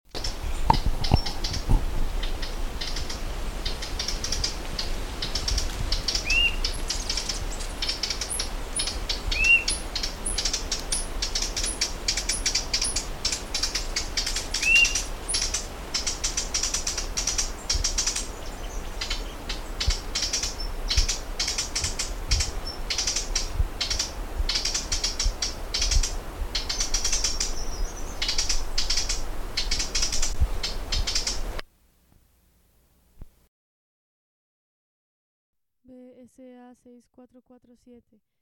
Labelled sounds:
Grey-breasted Wood Wren (Henicorhina leucophrys)
- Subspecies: leucophrys